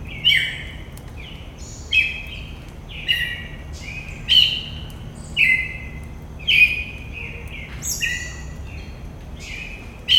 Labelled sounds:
Red-legged Thrush (Turdus plumbeus)
- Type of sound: song